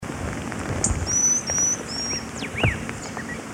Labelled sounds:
Buff-banded Tyrannulet (Mecocerculus hellmayri)
- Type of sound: call
- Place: Chuquisaca: 7 km N Sopachuy, Bolivia
- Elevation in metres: 2400
- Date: 1995-03-25 06:35
- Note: Deciduous forest admixed with Alnus and Podocarpus. Ref.: NK CIXB 105